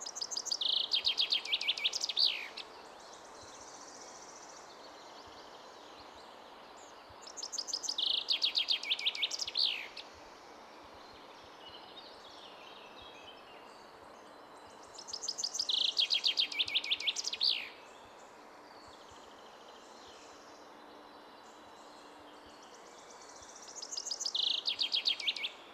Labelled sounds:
Common Chaffinch (Fringilla coelebs)